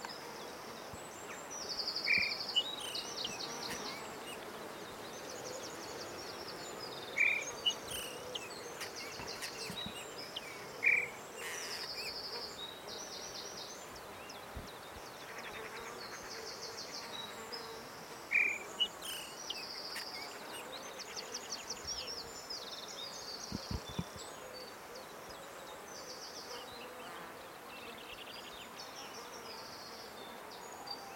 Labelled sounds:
Eurasian Bullfinch (Pyrrhula pyrrhula)
- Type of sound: song